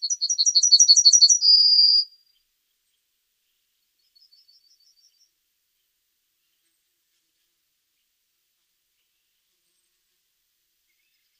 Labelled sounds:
Yellowhammer (Emberiza citrinella)
- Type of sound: song